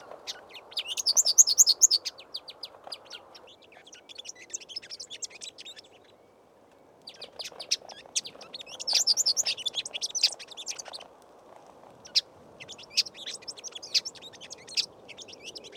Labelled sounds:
Greater Double-collared Sunbird (Cinnyris afer)
- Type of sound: song
- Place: Makana Local Municipality (near Makhanda), Western District, Eastern Cape, South Africa
- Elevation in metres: 600
- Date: 2022-05-16 08:00